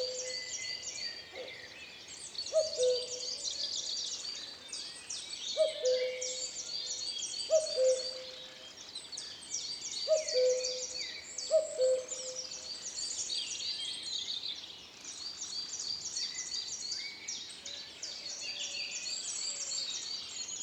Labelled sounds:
Common Cuckoo (Cuculus canorus)
- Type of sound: song